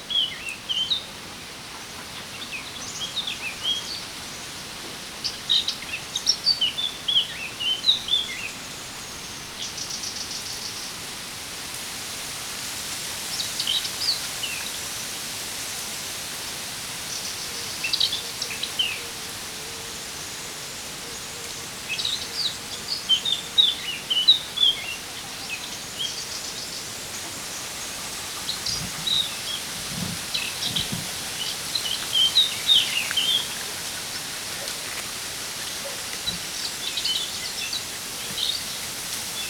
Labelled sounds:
Eurasian Blackcap (Sylvia atricapilla)
- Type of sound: song